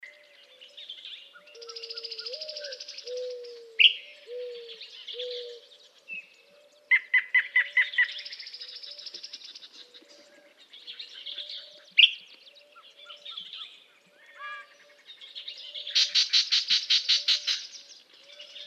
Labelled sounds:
Mourning Dove (Zenaida macroura)
- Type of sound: song
- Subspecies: marginella
- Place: San Bernardino National Wildlife Refuge, Cochise County, Arizona, United States
- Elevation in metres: 1100
- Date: 2015-05-17 07:24